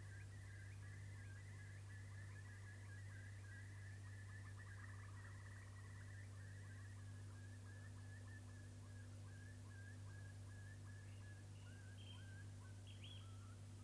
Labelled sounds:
Eurasian Curlew (Numenius arquata)